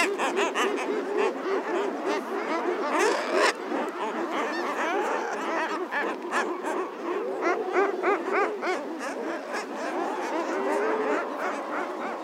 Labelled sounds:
Common Murre (Uria aalge)
- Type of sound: call